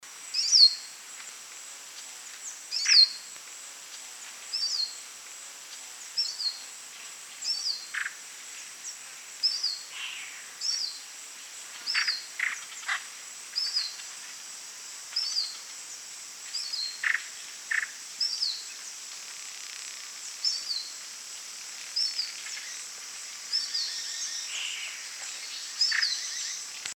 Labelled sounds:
Collared Sunbird (Hedydipna collaris)
- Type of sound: call
- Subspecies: elachior
- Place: Arabuko-Sokoke Forest, Kenya
- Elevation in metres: 60
- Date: 2018-12-03 08:37